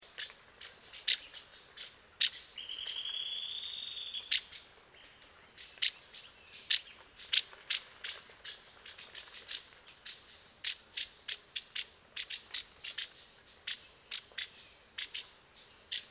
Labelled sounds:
Dusky-faced Tanager (Mitrospingus cassinii)
- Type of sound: call
- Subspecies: cassinii
- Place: Rio Silanche, Pedro Vicente Maldonado, Pichincha, Ecuador
- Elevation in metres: 450
- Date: 2010-09-09 10:00